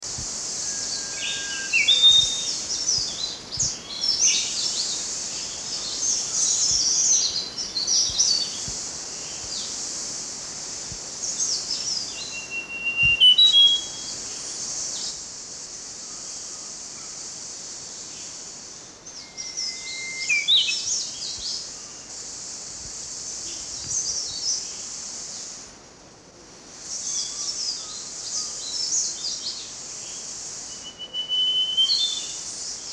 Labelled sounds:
Shade Bush Warbler (Horornis parens)
- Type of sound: song
- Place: Hauta, Makira, Solomon Islands
- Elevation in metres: 500
- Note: co-ordinates from google earth but should be close